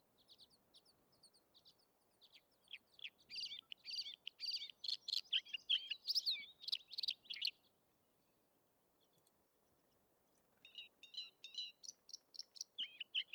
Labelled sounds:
Bluethroat (Luscinia svecica)
- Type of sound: song